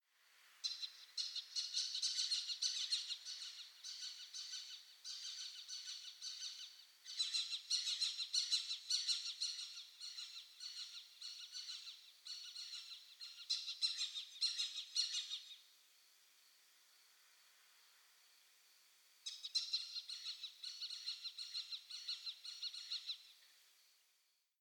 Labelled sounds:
Little Owl (Athene noctua)
- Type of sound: call
- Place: Baix Camp (near Riudecols), Tarragona, Catalunya, Spain
- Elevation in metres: 320
- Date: 2020-10-01 03:30